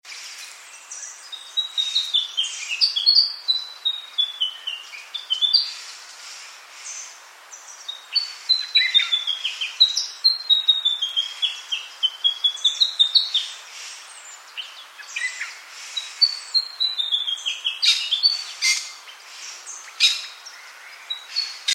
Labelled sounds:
Olive Sunbird (Cyanomitra olivacea)
- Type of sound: call
- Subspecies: olivacea
- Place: Pigeon Valley, South Africa
- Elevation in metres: 100
- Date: 2010-07-08 8:14